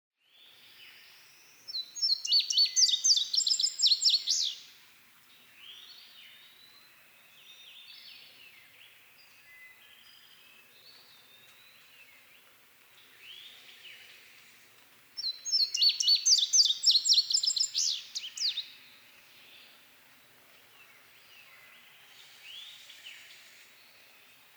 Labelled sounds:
Indigo Bunting (Passerina cyanea)
- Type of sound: song
- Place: Mammoth Cave National Park, Kentucky, United States
- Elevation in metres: 280
- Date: 2013-05-23 06:22